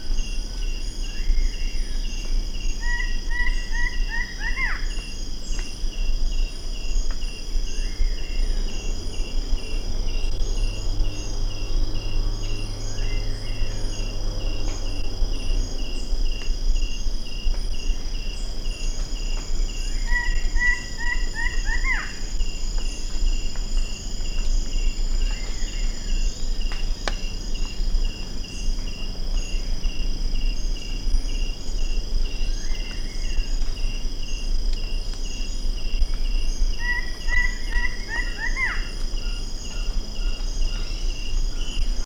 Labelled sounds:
Mouse-colored Antshrike (Thamnophilus murinus)
- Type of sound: song